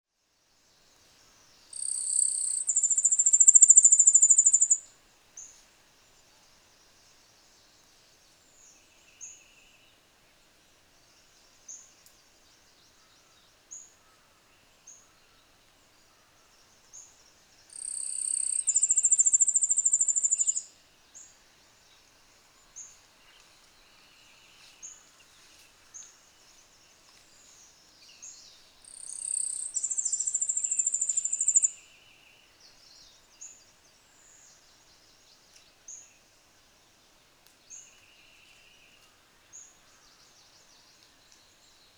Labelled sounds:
Lemon-rumped Warbler (Phylloscopus chloronotus)